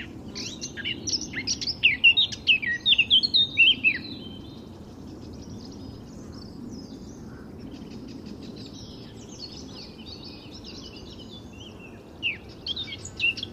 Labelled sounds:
Eurasian Blackcap (Sylvia atricapilla)
- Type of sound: song